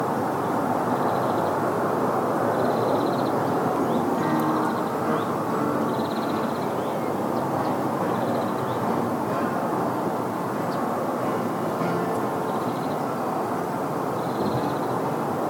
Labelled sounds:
European Greenfinch (Chloris chloris)
- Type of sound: call
- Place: Home, Highland Council, Scotland, United Kingdom
- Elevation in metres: 70
- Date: 2020-06-09 18:30